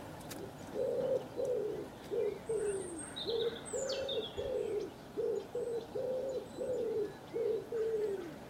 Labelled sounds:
Common Wood Pigeon (Columba palumbus)
- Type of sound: call
- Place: 01630 Sergy, France
- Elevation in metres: 550
- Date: 2012-03-23 12:00